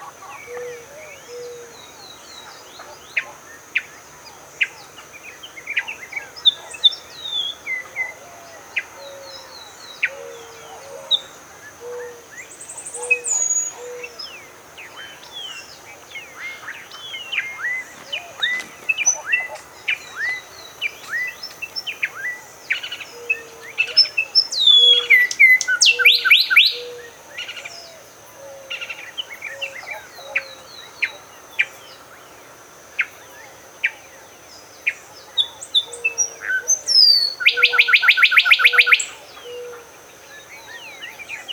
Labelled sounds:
Banded Wren (Thryophilus pleurostictus)
- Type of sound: song